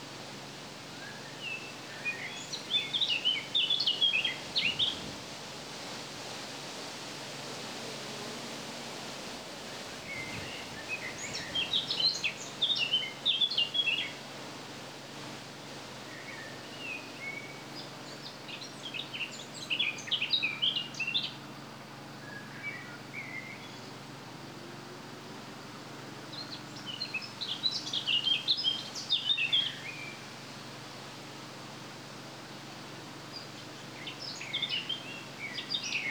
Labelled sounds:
Eurasian Blackcap (Sylvia atricapilla)
- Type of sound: song
- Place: Gemeinde Schlins (near Schlins), Feldkirch, Vorarlberg, Austria
- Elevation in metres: 550
- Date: 2021-06-10 14:00
- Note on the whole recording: not modified, ZOOM H4n Pro + Rode NTG1 + windshield (foam+dead cat), Low Cut: Mic (80Hz) + Recorder (237Hz), light breeze